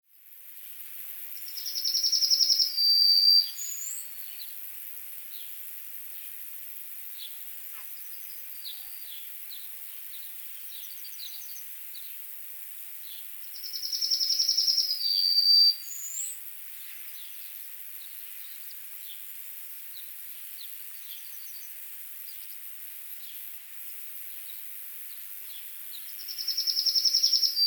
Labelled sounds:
Yellowhammer (Emberiza citrinella)
- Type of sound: song
- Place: Gmina Strzegowo (near Radzimowice, Masovian Voivodeship), Mława County, Masovian Voivodeship, Poland
- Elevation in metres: 110
- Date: 2014-07-16 11:30